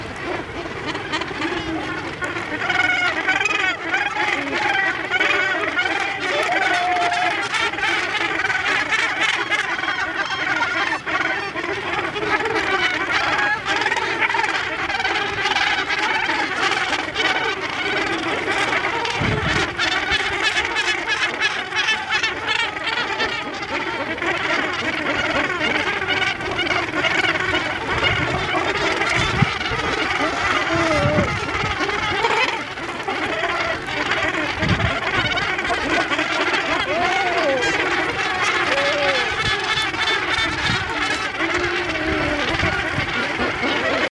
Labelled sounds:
Cape Gannet (Morus capensis)
- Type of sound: call, flight call
- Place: Bird Island, South Africa
- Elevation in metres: 10
- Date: 2015-08-12 17:00
- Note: 'Roar' of sound coming from a large breeding colony